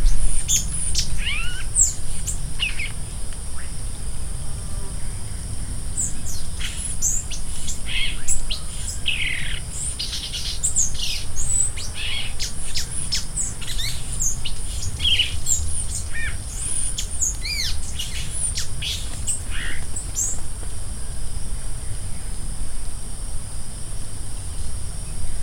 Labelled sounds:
Violaceous Euphonia (Euphonia violacea)
- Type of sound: song